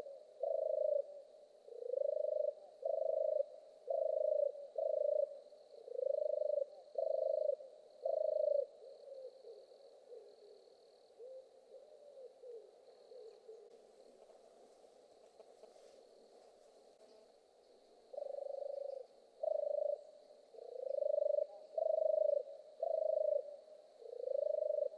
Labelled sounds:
European Turtle Dove (Streptopelia turtur)
- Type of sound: song